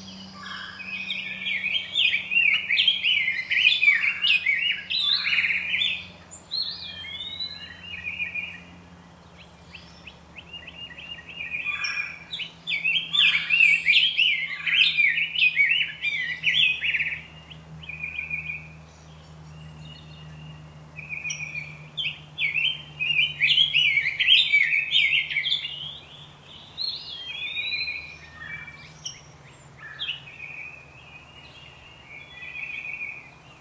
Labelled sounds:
Rose-breasted Grosbeak (Pheucticus ludovicianus)
- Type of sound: song